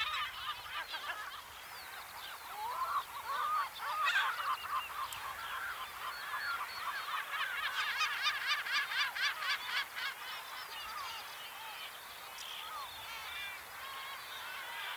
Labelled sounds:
Lesser Black-backed Gull (Larus fuscus)